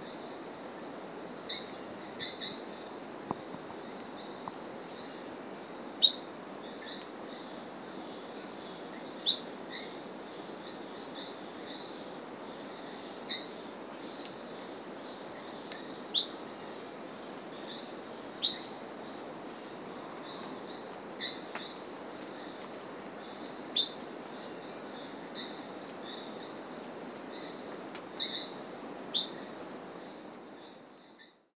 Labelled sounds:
Silver-beaked Tanager (Ramphocelus carbo)
- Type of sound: call